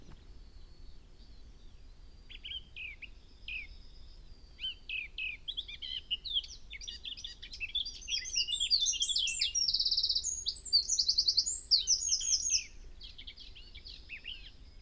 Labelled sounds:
Eurasian Blackcap (Sylvia atricapilla)
- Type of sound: song
- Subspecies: atricapilla
- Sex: male
- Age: adult
- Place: Ryedale District (near Helperthorpe), North Yorkshire, England, United Kingdom
- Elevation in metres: 120
- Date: 2021-07-09 08:12